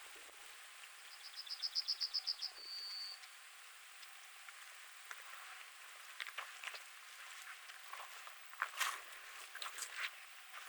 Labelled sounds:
Yellowhammer (Emberiza citrinella)
- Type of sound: song